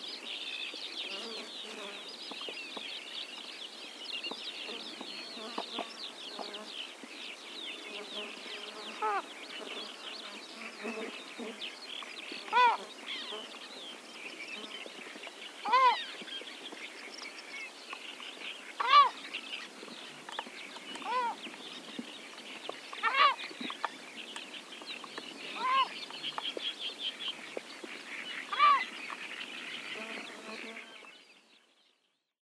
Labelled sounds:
Lesser Black-backed Gull (Larus fuscus)